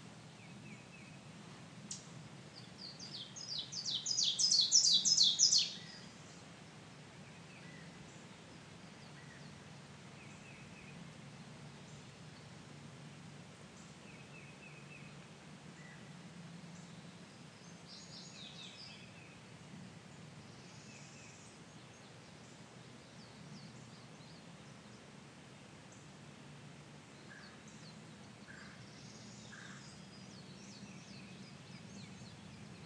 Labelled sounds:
Ovenbird (Seiurus aurocapilla)
- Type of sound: song